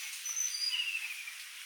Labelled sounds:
Hainan Blue Flycatcher (Cyornis hainanus)
- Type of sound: song
- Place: Khao Yai NP, Thailand
- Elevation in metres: 750
- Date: 2020-01-07 07:58
- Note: Female type. Same individual as XC519993